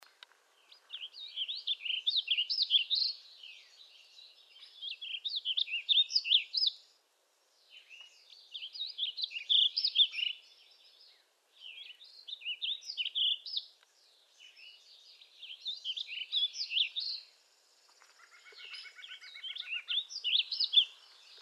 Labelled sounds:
Warbling Vireo (Vireo gilvus)
- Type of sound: song
- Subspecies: brewsteri
- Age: adult
- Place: Snake Creek, Great Basin N.P., Nevada, United States
- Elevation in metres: 2000
- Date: 2018-06-09 05:07
- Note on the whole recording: excerpted from a White-breasted Nuthatch recording; could involve a bird recorded yesterday; individual no 1 recorded on this date